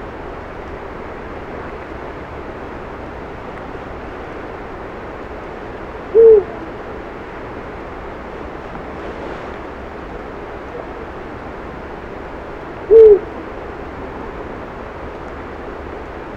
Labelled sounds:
Eurasian Eagle-Owl (Bubo bubo)